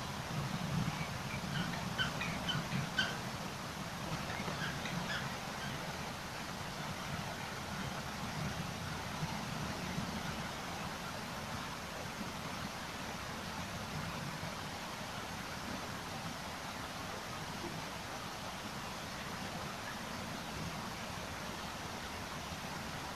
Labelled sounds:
European Green Woodpecker (Picus viridis)
- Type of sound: call